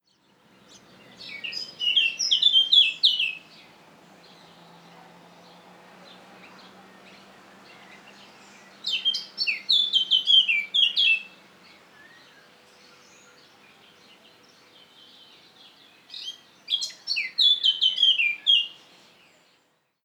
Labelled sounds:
Eurasian Blackcap (Sylvia atricapilla)
- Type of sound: song
- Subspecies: gularis
- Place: Azores, Portugal
- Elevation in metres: 260
- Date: 2015-07-06 16:30